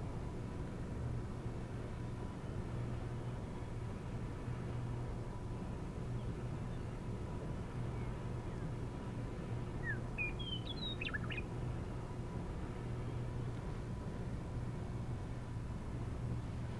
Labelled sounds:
Western Meadowlark (Sturnella neglecta)
- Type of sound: song